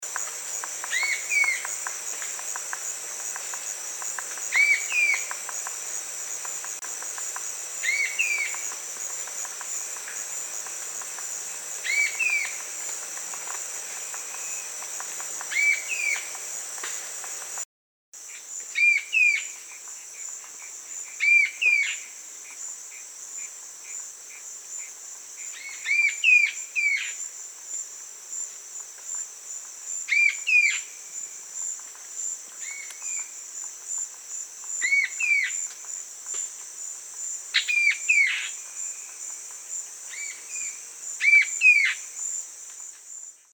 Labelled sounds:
Peruvian Warbling Antbird (Hypocnemis peruviana)
- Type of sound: call
- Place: Humaitá, AM. Sítio Boa Fé, Brazil
- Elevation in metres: 80
- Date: 2003-03-31 11:28
- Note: Terra firme forest. Natural and after playback